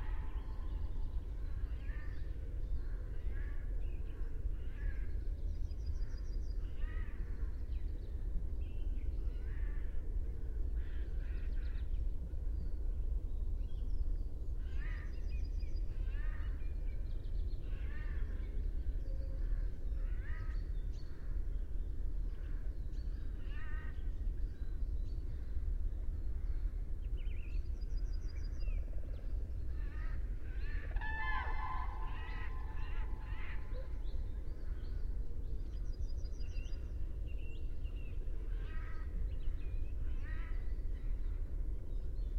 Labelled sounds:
Common Crane (Grus grus)
- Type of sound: Warning Call